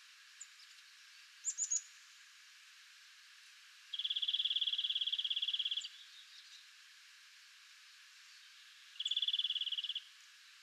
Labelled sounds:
Bridled Titmouse (Baeolophus wollweberi)